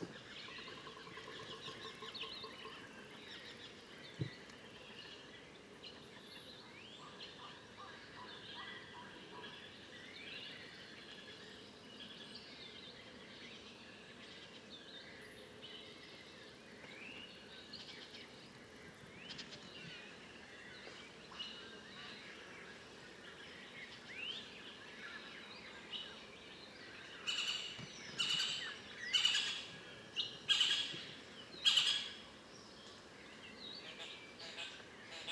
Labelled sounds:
Golden-cheeked Woodpecker (Melanerpes chrysogenys)